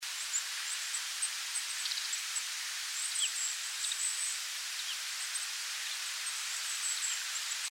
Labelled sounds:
Lapland Longspur (Calcarius lapponicus)
- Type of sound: flight call
- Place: Dąbkowice, Western Pomerania, Poland
- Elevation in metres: 10
- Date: 2020-10-11 10:00